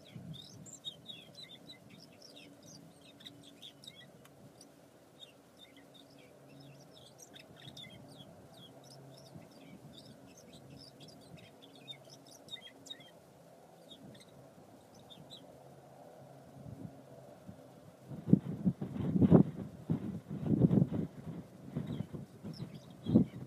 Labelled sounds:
Lapland Longspur (Calcarius lapponicus)
- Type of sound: song